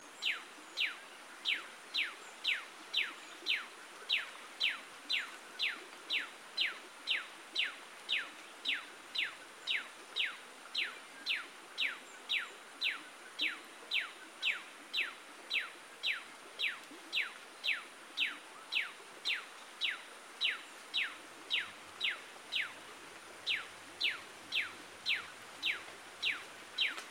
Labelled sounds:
Red-eyed Puffback (Dryoscopus senegalensis)
- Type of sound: song
- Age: adult
- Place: Lope NP, Ogooué-Ivindo, Gabon
- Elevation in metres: 170
- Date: 2022-10-30 10:30